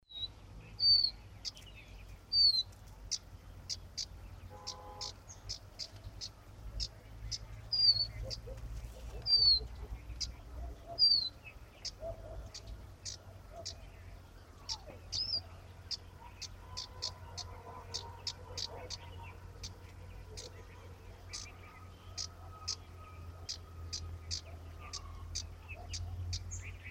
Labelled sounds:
Aberrant Bush Warbler (Horornis flavolivaceus)
- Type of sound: call
- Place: Chaafi, Nainital, Uttarakhand, India
- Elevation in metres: 1300
- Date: 2016-12-01 08:41